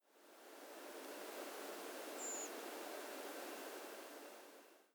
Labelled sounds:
Redwing (Turdus iliacus)
- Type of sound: nocturnal flight call
- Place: Tychy Hetmańska (near Tychy), Tychy, śląskie, Poland
- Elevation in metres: 260
- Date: 2020-03-10 03:04